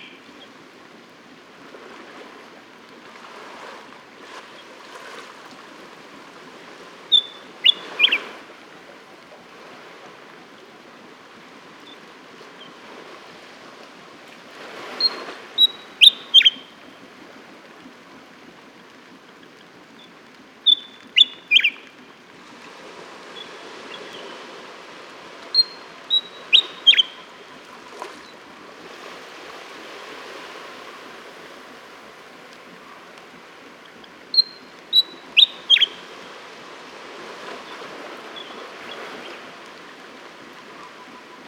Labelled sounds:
Willie Wagtail (Rhipidura leucophrys)
- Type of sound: song